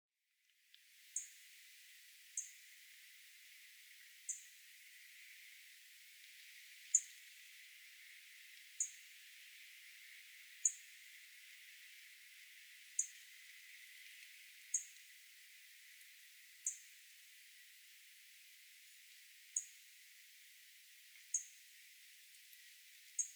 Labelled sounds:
Yellow-throated Bunting (Emberiza elegans)
- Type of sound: call
- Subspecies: elegantula
- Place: Wu Wei Temple, Dali, Yunnan, China
- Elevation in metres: 2300
- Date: 2021-07-19 16:00